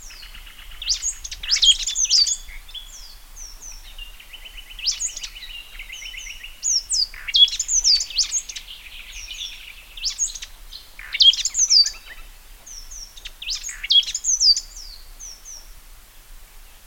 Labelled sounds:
Chestnut-rumped Thornbill (Acanthiza uropygialis)